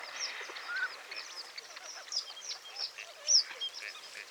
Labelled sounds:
Red-necked Phalarope (Phalaropus lobatus)
- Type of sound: call
- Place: Tsagaan Burgaasanii Hüryee, Zereg, Khovd, Mongolia
- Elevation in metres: 1100
- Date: 2022-09-02 17:30